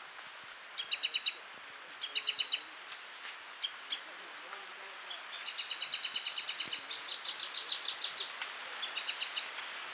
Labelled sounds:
Marico Sunbird (Cinnyris mariquensis)
- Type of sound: call
- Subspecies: suahelicus
- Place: Rungwa-rungwa East GR, Manyoni, Singida Region, Tanzania
- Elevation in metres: 1200
- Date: 2022-07-29